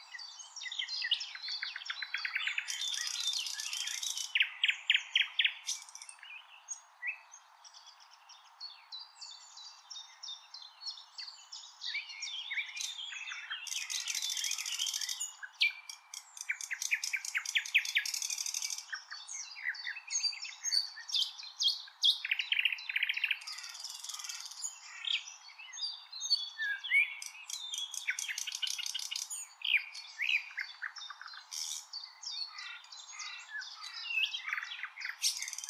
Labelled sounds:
Thrush Nightingale (Luscinia luscinia)
- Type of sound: song